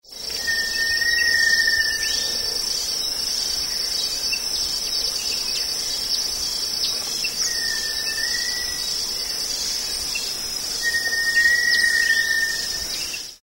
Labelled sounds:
Little Tinamou (Crypturellus soui)
- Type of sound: song
- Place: El Pauji, Venezuela
- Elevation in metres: 1000
- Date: 2007-04-04 08:00